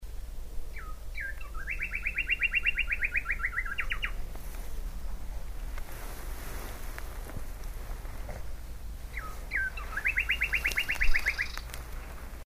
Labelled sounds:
Abyssinian Catbird (Sylvia galinieri)
- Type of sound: song
- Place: Dinsho Park Headquarters, Ethiopia
- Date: 2009-10-18